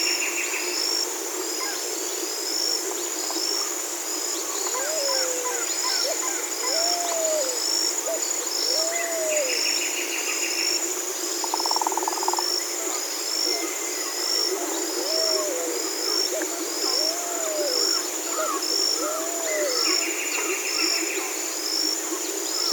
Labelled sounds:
Pale-vented Pigeon (Patagioenas cayennensis)